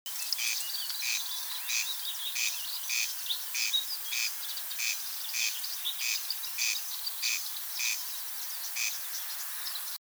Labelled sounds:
Corn Crake (Crex crex)
- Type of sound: song
- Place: Traunstein (near Grabenstätt), Oberbayern, Bayern - Grabenstätter Moos, Germany
- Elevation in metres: 500
- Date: 2015-07-01 05:13
- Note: the bird was only to hear in this early morning time. HPF, because even then the technical noise was big. Lateron it became very hot